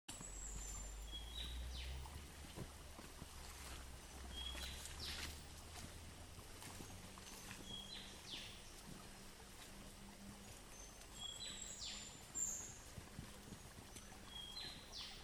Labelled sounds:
Bornean Whistler (Pachycephala hypoxantha)
- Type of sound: call
- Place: Silau Silau trail, Mount Kinabalu, Sabah, Borneo, Malaysia
- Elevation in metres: 1500
- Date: 2009-06-28 15:50
- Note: three-note snaps